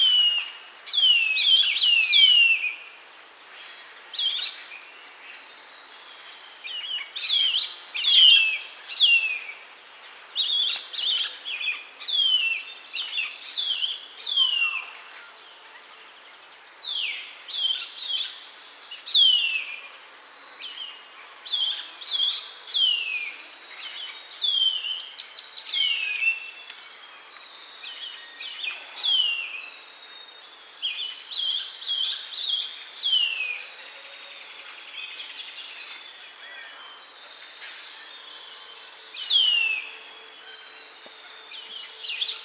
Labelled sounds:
Shining Bronze Cuckoo (Chrysococcyx lucidus)
- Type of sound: call